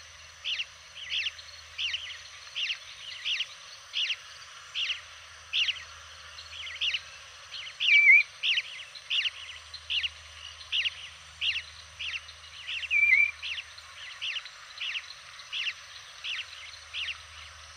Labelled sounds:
Eastern Bluebird (Sialia sialis)
- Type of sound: call